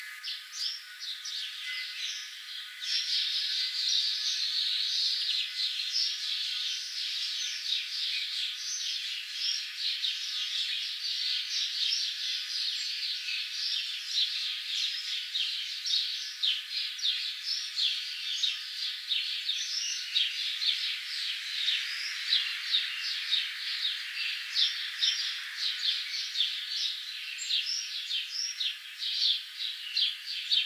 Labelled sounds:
House Sparrow (Passer domesticus)
- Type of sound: call, song
- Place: Augsburg, Vogelmauer 13, Germany
- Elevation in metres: 480
- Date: 2016-02-07 09:00
- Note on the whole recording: in neighbours gardens